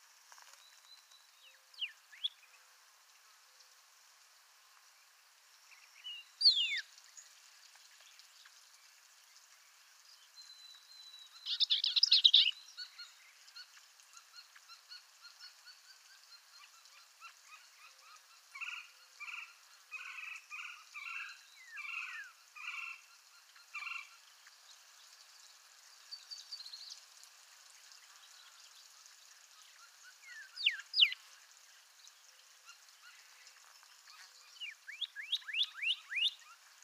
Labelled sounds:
Pyrrhuloxia (Cardinalis sinuatus)
- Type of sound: song